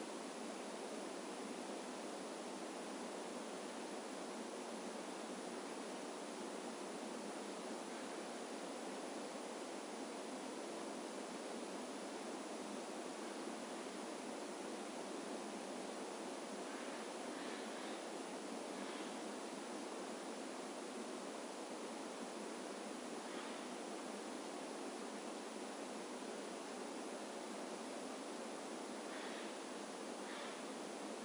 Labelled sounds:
Eurasian Jay (Garrulus glandarius)
- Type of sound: alarm call